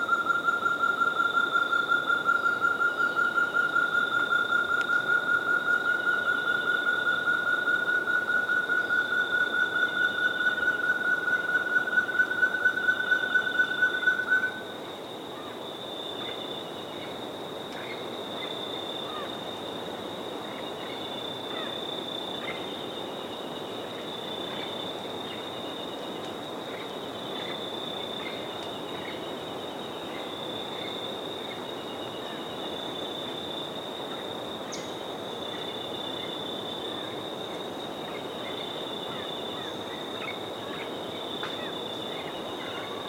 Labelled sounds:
Schwartz's Antthrush (Chamaeza turdina)
- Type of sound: song